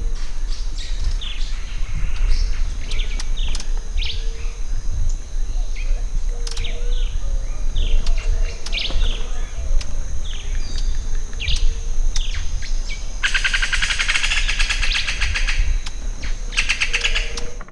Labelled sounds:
Ringed Kingfisher (Megaceryle torquata)
- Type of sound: call